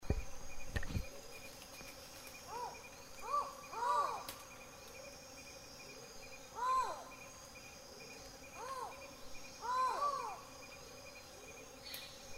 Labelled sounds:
Collared Forest Falcon (Micrastur semitorquatus)
- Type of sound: call, song
- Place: San Onofre, Sucre, Colombia
- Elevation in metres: 90
- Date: 2017-03-22 05:50